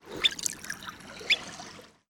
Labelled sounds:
Sanderling (Calidris alba)
- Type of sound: flight call
- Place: Åheden, Umeå Municipality, Västerbottens län, Sweden
- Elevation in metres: 0
- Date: 2020-09-29 08:30